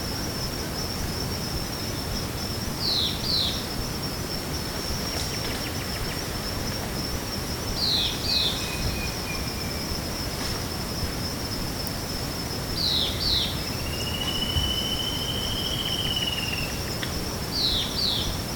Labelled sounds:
Euler's Flycatcher (Lathrotriccus euleri)